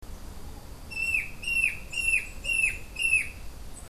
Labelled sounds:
Blue-lored Antbird (Percnostola immaculata)
- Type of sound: song
- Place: La Soledad Tunnel, 20 km NW Barinitas, Barinas, Venezuela
- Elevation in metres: 1600
- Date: 2010-01-03 15:53